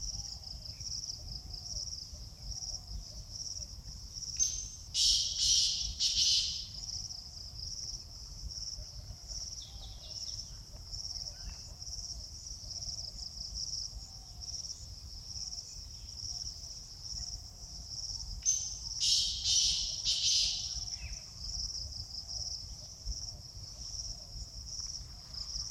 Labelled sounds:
Black Francolin (Francolinus francolinus)
- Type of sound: call